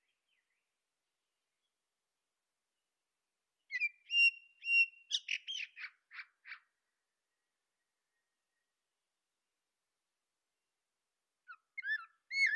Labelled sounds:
Chinese Blackbird (Turdus mandarinus)
- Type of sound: song